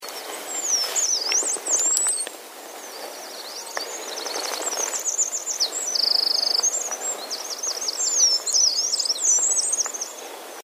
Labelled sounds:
Yellow-browed Warbler (Phylloscopus inornatus)
- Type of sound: song
- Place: Mt. Syue (Syueshan), Taiwan
- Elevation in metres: 3603
- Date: 2011-06-15 08:24
- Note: Very rare summering birds in Taiwan